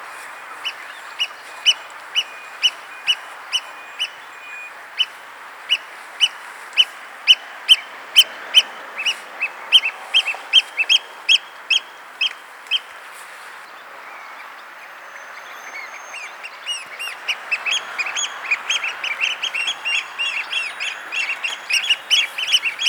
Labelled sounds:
Eurasian Oystercatcher (Haematopus ostralegus)
- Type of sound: call
- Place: Quilty (The Sea Wall), Clare, Clare, Ireland
- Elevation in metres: 0
- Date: 2015-08-17 10:48